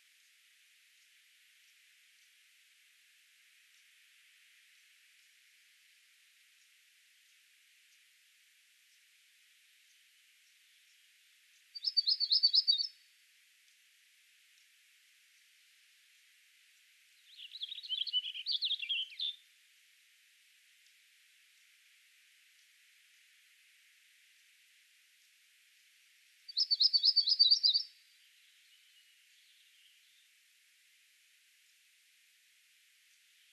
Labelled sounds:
Audubon's Warbler (Setophaga auduboni)
- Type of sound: song